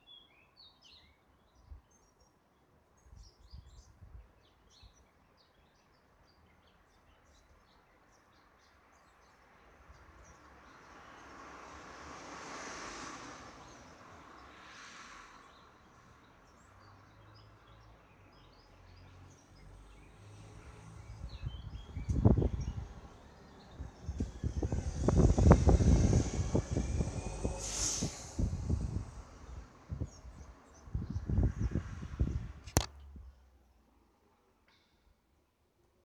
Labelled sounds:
Eurasian Blackcap (Sylvia atricapilla)
- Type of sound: song